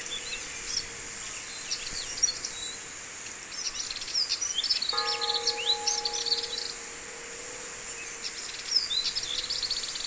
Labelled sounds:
Marmora's Warbler (Curruca sarda)
- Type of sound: song